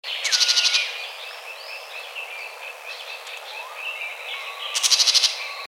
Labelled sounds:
Burmese Shrike (Lanius collurioides)
- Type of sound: call
- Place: Tambon Nam Nao, Amphoe Nam Nao, Chang Wat Phetchabun, Thailand
- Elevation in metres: 850
- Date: 2017-02-10 08:00